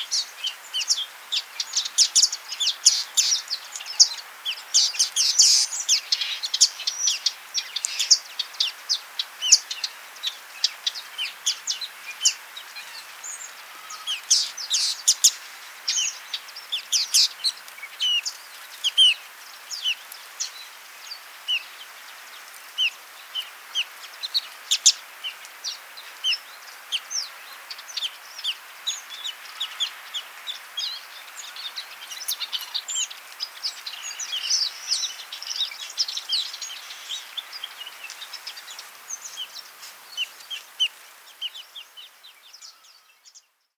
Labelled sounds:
Senegal Eremomela (Eremomela pusilla)